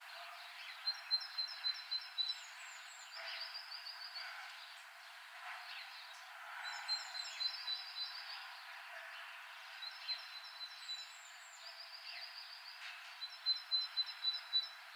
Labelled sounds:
Great Tit (Parus major)
- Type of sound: song
- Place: Bobingen / Schwettinger -in Bayern, Germany
- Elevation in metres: 516
- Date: 2021-02-09